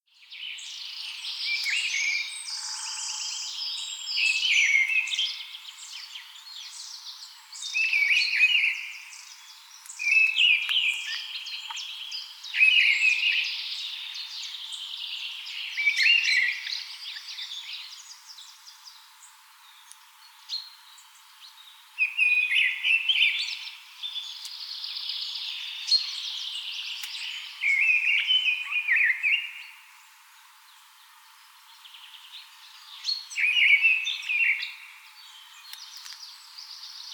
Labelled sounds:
Mistle Thrush (Turdus viscivorus)
- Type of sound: song
- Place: Riesewohld, Dithmarschen, Schleswig-Holstein, Germany
- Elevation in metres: 40
- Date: 2012-03-23 10:39